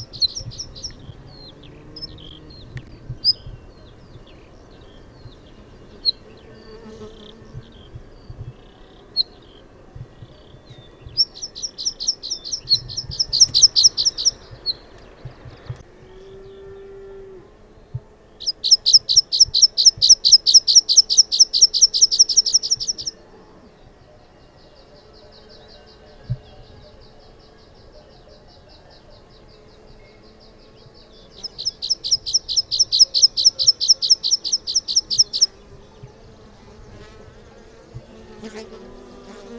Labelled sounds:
Water Pipit (Anthus spinoletta)
- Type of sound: song